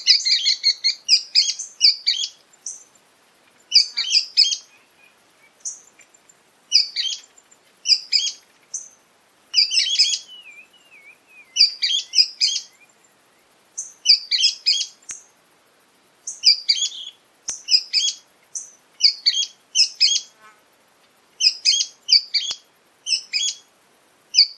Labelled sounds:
Sooty-fronted Spinetail (Synallaxis frontalis)
- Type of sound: song